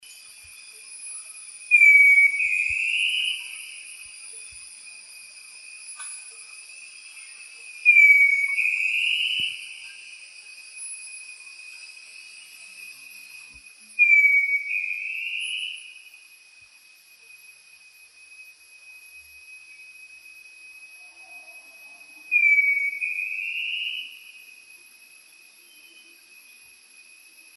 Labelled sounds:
Marbled Wren-Babbler (Turdinus marmoratus)
- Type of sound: call
- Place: Bukit Fraser, border of Pahang and Selangor, Malaysia
- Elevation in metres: 1000
- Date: 2007-04-23 09:36